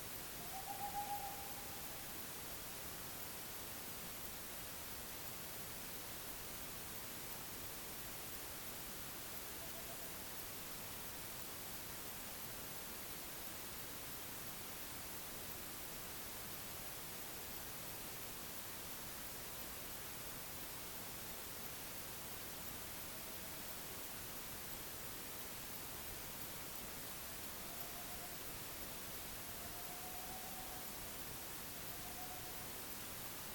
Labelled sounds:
Boreal Owl (Aegolius funereus)